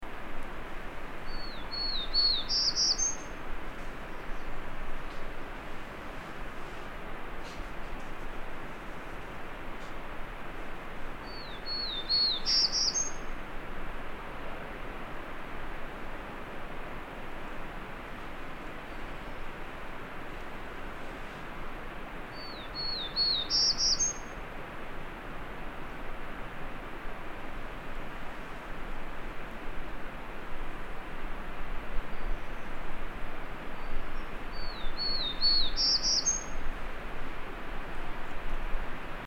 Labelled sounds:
Townsend's Warbler (Setophaga townsendi)
- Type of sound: song
- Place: Pacific Rim National Park Reserve (near Ucluelet), Alberni-Clayoquot, British Columbia, Canada
- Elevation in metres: 20
- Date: 2014-05-01 16:00
- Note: A typical song type of breeding birds in the Tofino/Ucluelet area - very different from most song types of breeders on southern Vancouver Island